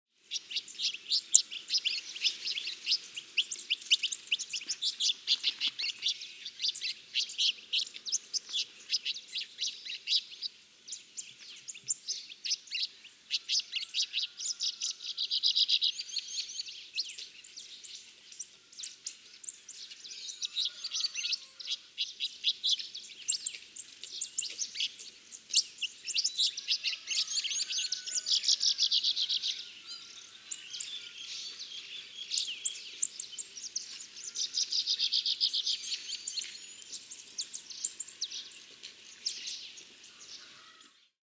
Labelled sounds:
Citron-headed Yellow Finch (Sicalis luteocephala)
- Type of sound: call
- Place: Yavi, Jujuy, Argentina
- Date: 2013-10-17 07:00